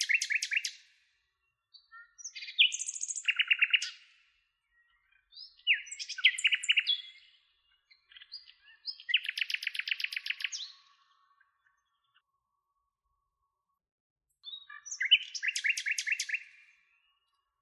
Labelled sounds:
Common Nightingale (Luscinia megarhynchos)
- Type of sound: song